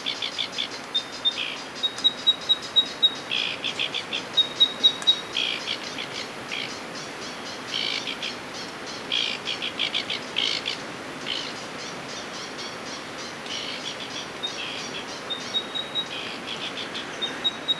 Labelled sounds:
Sharpe's Akalat (Sheppardia sharpei)
- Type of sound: alarm call